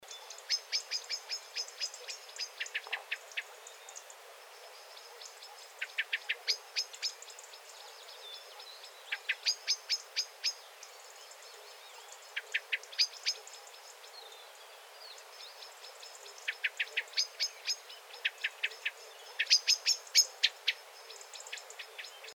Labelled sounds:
Common Blackbird (Turdus merula)
- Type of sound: call
- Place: Ervedal, Avis, Portalegre, Portugal
- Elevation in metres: 200
- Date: 2019-02-13 18:30
- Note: Editing: High-pass filter, cutoff frequency 0.5kHz, some amplification. Equipment: Olympus LS-12 digital recorder with Audio-technica ATR 6550 shotgun